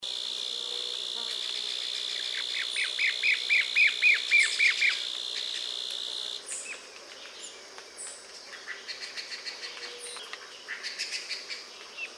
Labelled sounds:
Silvery-flanked Antwren (Myrmotherula luctuosa)
- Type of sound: song
- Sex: male
- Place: Mata do Crasto, Município de Santa Luzia do Itanhy, Sergipe, Brazil
- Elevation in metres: 0
- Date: 2004-03-18 07:21